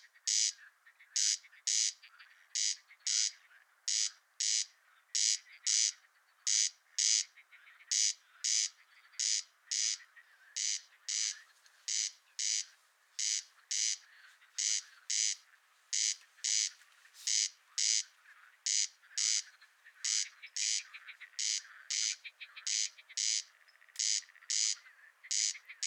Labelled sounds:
Corn Crake (Crex crex)
- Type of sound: song